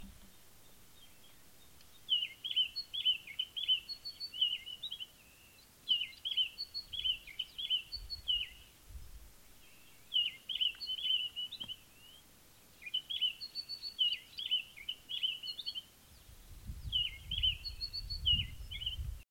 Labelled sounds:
White-browed Scrub Robin (Cercotrichas leucophrys)
- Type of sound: song
- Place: Grahamstown, Western District, Eastern Cape, South Africa
- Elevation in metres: 480
- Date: 2015-01-31 07:00